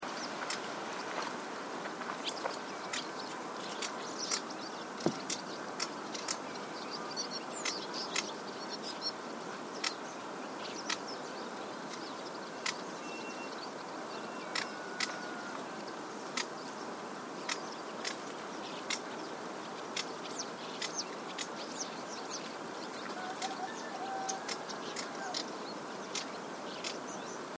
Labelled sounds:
Moustached Warbler (Acrocephalus melanopogon)
- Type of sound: call
- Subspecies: mimicus
- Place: Bik'at Beit She'an, North District, Israel
- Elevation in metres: -280
- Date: 2013-11-16 08:00